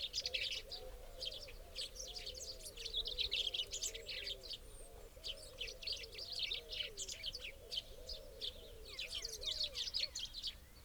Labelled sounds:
Common Chaffinch (Fringilla coelebs)
- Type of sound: subsong